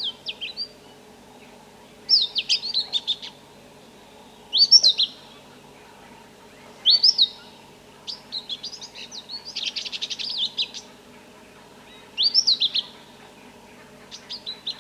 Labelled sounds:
Ashy Flycatcher (Muscicapa caerulescens)
- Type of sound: song